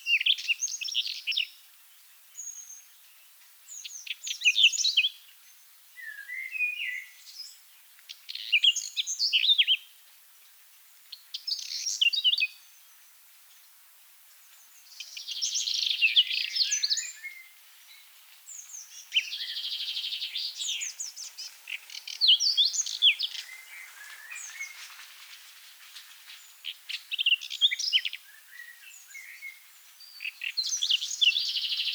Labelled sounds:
Whinchat (Saxicola rubetra)
- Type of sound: song